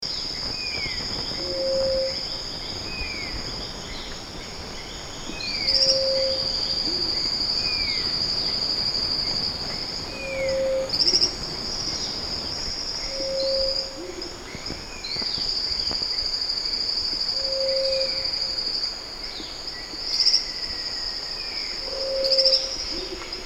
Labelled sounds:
Grey-fronted Dove (Leptotila rufaxilla)
- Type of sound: song
- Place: Pacajá, Pacajá, Pará, Brazil
- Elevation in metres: 110
- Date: 2015-01-27 08:00